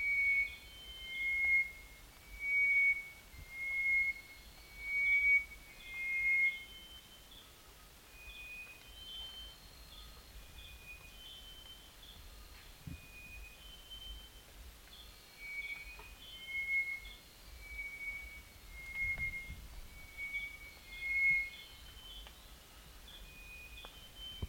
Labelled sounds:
Chestnut-breasted Wren (Cyphorhinus thoracicus)
- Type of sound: song